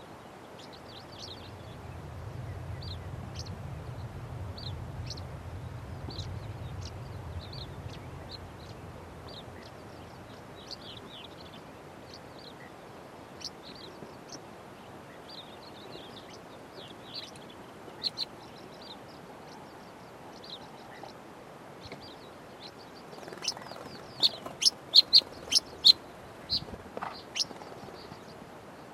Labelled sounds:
Grey-backed Sparrow-Lark (Eremopterix verticalis)
- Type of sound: flight call